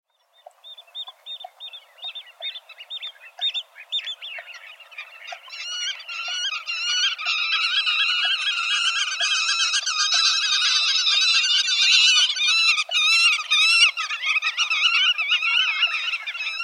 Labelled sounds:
Black-tailed Godwit (Limosa limosa)
- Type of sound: alarm call, song
- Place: Buytenpark dgp, Zoetermeer, ZH, Netherlands
- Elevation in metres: -5
- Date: 2014-03-13 10:45